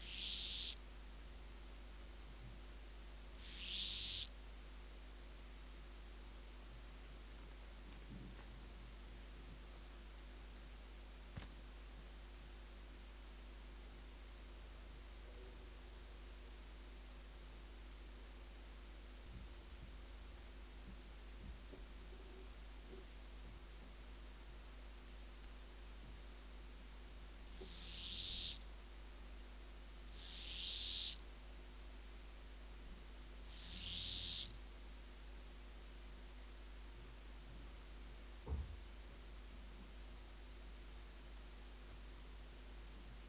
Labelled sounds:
Gran Sasso Italian Grasshopper (Italohippus monticola)
- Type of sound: calling song